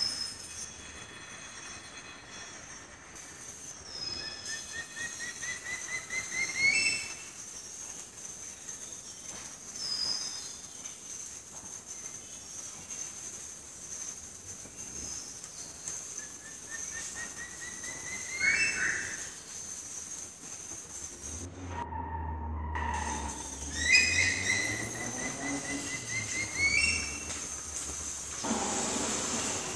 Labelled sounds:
Changeable Hawk-Eagle (Nisaetus cirrhatus)
- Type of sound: call